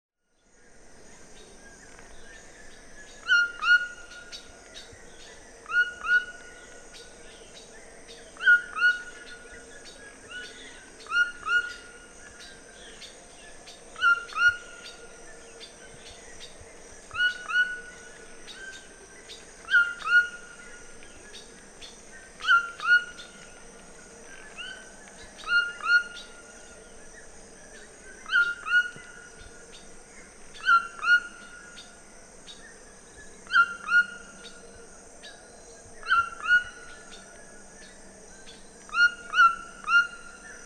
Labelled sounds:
White-throated Toucan (Ramphastos tucanus)
- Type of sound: song
- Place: Parauapebas, Parauapebas, Pará, Brazil
- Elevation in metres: 700
- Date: 2015-07-15 18:00